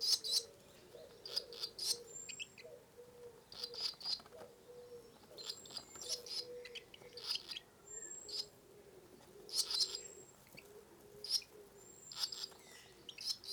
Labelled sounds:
Barn Swallow (Hirundo rustica)